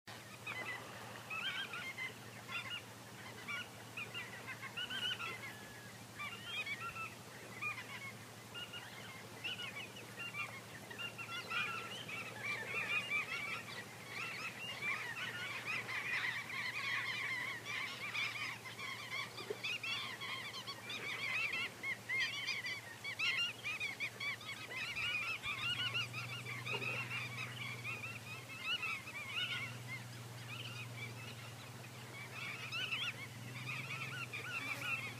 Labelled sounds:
Bar-tailed Godwit (Limosa lapponica)
- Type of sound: flight call
- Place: Broome Bird Observatory, Western Australia, Australia
- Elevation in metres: 20
- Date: 2015-03-26 17:51
- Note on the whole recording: Flock of 16 Bar-tailed Godwits feeding noisily on mudflat, before taking flight at 0:16 to commence northward migration. Strongest calls (flying overhead) at 0:49